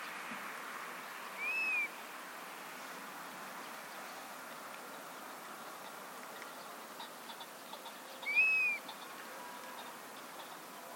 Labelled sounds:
European Golden Plover (Pluvialis apricaria)
- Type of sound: call, flight call
- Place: Zwevegem, West-Vlaanderen, Vlaanderen, Belgium
- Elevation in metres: 60
- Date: 2015-08-21 07:00